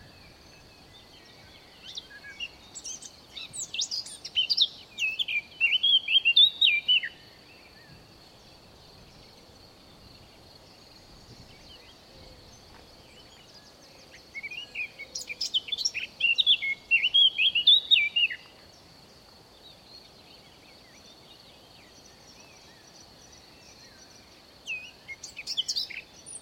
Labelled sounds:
Eurasian Blackcap (Sylvia atricapilla)
- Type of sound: song